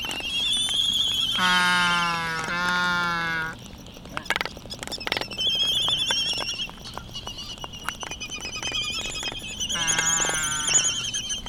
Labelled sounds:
Laysan Albatross (Phoebastria immutabilis)